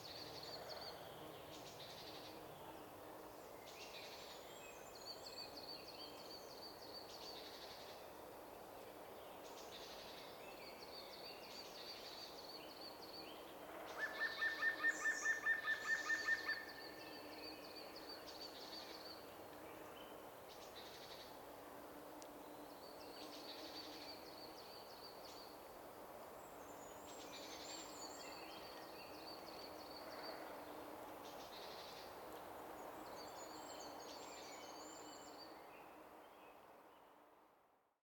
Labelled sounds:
European Green Woodpecker (Picus viridis)